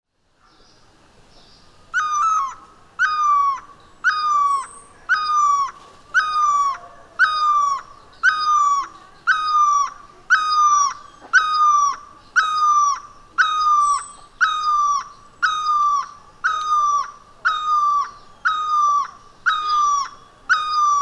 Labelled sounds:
Great Barbet (Psilopogon virens)
- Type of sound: song
- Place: Cloud's End, Uttarakhand, India
- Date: 2019-04-18 5:54